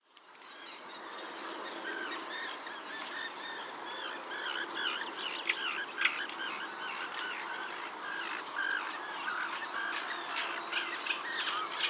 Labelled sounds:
Eurasian Reed Warbler (Acrocephalus scirpaceus)
- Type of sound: song
- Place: Hjälstaviken, Sweden
- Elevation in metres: 0
- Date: 2021-05-02 07:30